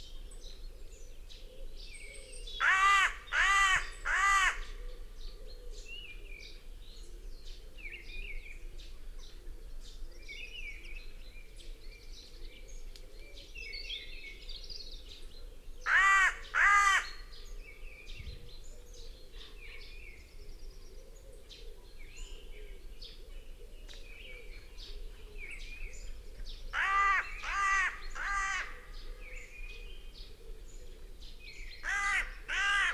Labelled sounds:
Carrion Crow (Corvus corone)
- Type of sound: song
- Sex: male
- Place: Ryedale District (near West Lutton), North Yorkshire, England, United Kingdom
- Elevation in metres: 100
- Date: 2012-03-04 07:07
- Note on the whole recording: Crow soundscape ... not filtered ... parabolic